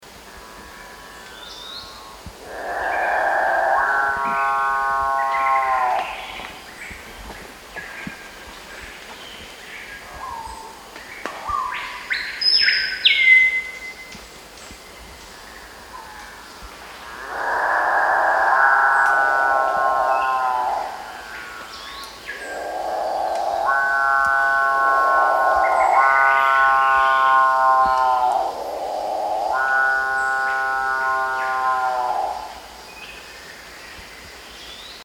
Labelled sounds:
Capuchinbird (Perissocephalus tricolor)
- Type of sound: call, song
- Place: Amajari, State of Roraima, Brazil
- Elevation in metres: 130
- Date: 2019-01-27 07:30